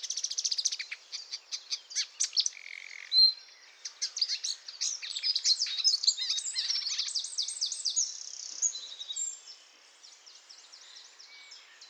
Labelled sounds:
Marsh Warbler (Acrocephalus palustris)